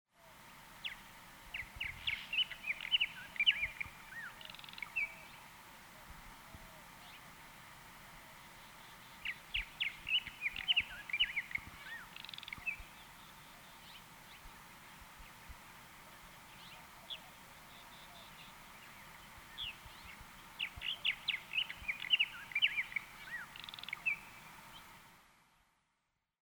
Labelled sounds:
Purple Martin (Progne subis)
- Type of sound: song
- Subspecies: hesperia
- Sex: male
- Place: Gilbert Ray Campground, Pima County, Arizona, United States
- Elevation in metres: 800
- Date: 2016-05-30 05:44
- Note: Song from male, given from a perch atop a saguaro. The saguaro had several apparently suitable cavities, so the male may have been advertising potential nest sites